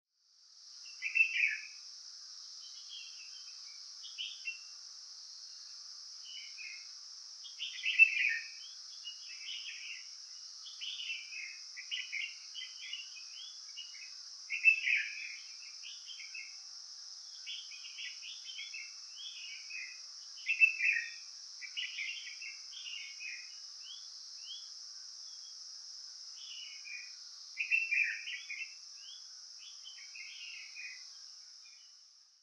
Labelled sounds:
Himalayan Bulbul (Pycnonotus leucogenys)
- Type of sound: song
- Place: Gokarna Forest Resort, Kathmandu, Nepal
- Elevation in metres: 1400
- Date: 2023-10-08 06:00
- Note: Singing at dawn, 1-2 birds responding in background. Same as XC835419